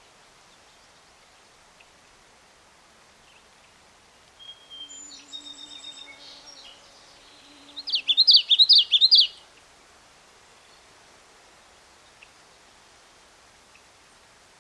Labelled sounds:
Common Yellowthroat (Geothlypis trichas)
- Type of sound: song